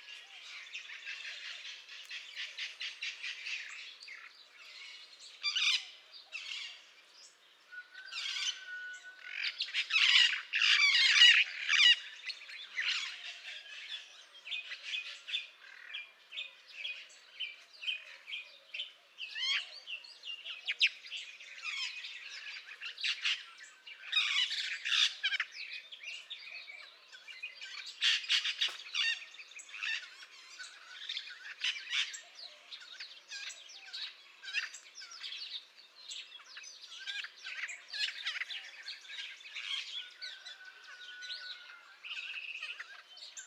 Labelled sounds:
White-fronted Amazon (Amazona albifrons)
- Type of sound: call